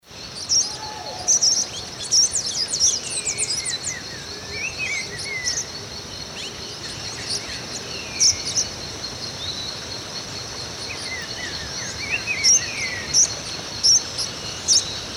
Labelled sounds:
Dusky-billed Parrotlet (Forpus modestus)
- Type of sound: song
- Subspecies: sclateri
- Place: Pastaza: 2 km W Canelos, Ecuador
- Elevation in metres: 600
- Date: 1996-09-21 7:30